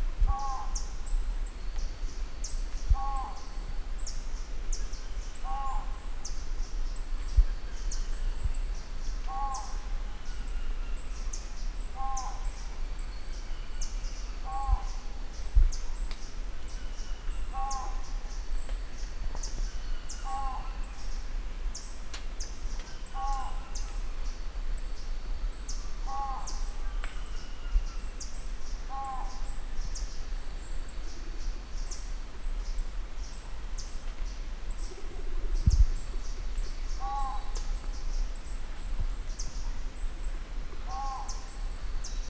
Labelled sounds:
Broad-billed Motmot (Electron platyrhynchum)
- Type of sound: call